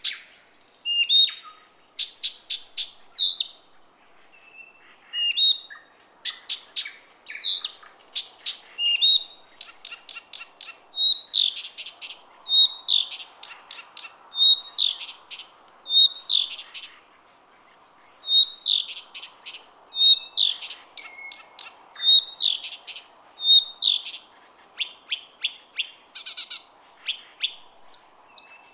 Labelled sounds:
Blyth's Reed Warbler (Acrocephalus dumetorum)